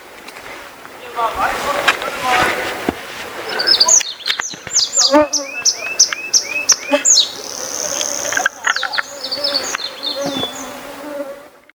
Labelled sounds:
Olive-backed Pipit (Anthus hodgsoni)
- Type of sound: song